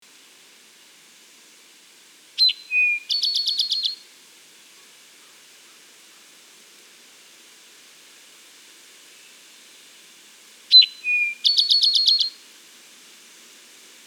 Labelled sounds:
Eastern Towhee (Pipilo erythrophthalmus)
- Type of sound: song
- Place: Afton State Park, Washington County, Minnesota, United States
- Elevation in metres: 240
- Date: 2016-06-05 7:26
- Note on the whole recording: Singing from the canopy of woodland at the edge of a prairie. Clear and cool morning